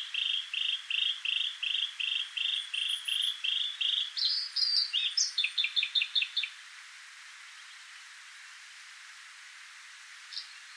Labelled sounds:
Bluethroat (Luscinia svecica)
- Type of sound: song